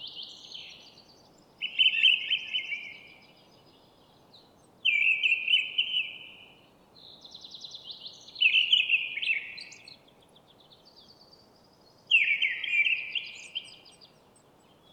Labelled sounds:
Mistle Thrush (Turdus viscivorus)
- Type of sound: song